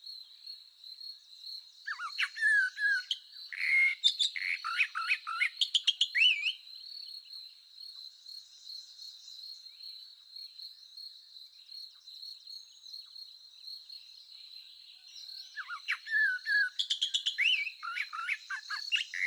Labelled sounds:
Blue Mockingbird (Melanotis caerulescens)